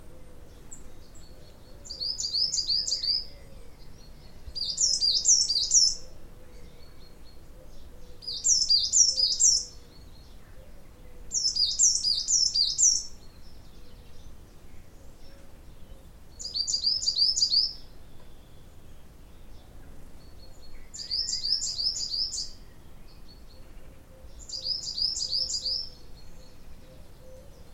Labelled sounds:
Coal Tit (Periparus ater)
- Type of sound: call
- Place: Bangor, North Down, Northern Ireland, United Kingdom
- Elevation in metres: 30
- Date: 2014-06-09 05:30
- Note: Coal Tit delivering standard binary calls but in this sequence three variations are included. Typical is the way the singer utters a series of identical couplets, then switches to another - but may revert to the first in the series too. Hence, after the first variation on a theme (over the first three seconds), the theme changes at 0:04. Later in the clip, the bird revisits the first in the sequence [that is, from 0:01] and reuses this motif again from 0:16. This is typical and a caller may spend over a minute broadcasting one type of couplet before repeating another 'that was made earlier'